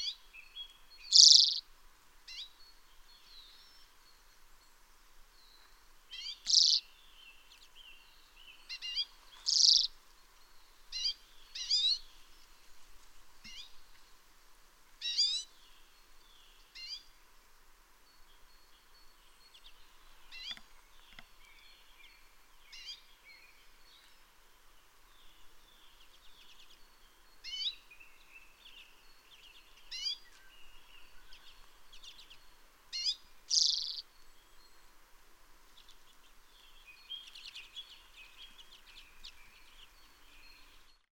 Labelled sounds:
Lesser Redpoll (Acanthis cabaret)
- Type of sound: song